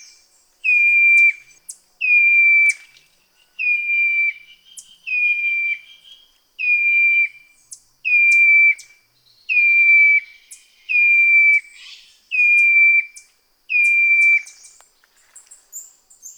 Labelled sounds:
Slaty-capped Shrike-Vireo (Vireolanius leucotis)
- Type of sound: song